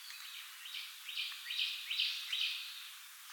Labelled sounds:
Evergreen Forest Warbler (Bradypterus lopezi)
- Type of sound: song
- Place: Dibililo camp, Mafwemiro forest, Mpwapwa, Dodoma Region, Tanzania
- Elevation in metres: 1972
- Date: 2019-06-04 07:15